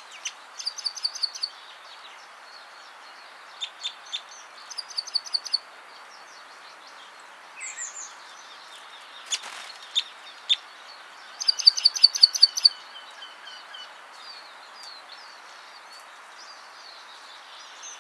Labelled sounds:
Red Crossbill (Loxia curvirostra)
- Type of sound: flight call